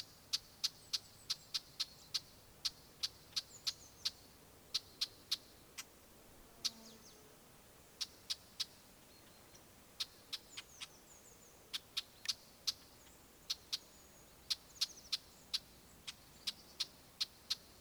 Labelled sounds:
Red-backed Shrike (Lanius collurio)
- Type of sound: alarm call